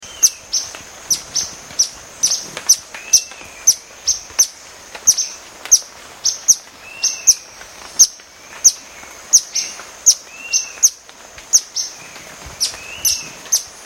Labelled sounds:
Crowned Woodnymph (Thalurania colombica)
- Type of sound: call
- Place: Cerro Gaital, Anton, Cocle, Panama
- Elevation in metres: 850
- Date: 2007-06-08 9:00
- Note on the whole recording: A pair of birds counter-calling